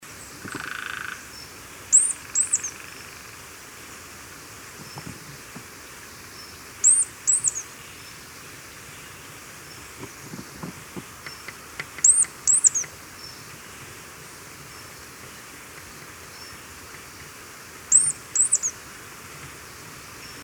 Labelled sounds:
Tawny-rumped Tyrannulet (Phyllomyias uropygialis)
- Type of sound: song
- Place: Zamora-Chinchipe: Quebrada Calderón, upper Río Isimanchi, Cordillera Las Lagunillas, Ecuador
- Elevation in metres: 3050
- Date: 1992-11-13 06:30